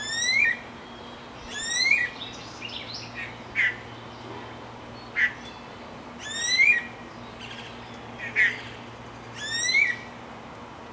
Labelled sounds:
White-throated Thrush (Turdus assimilis)
- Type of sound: song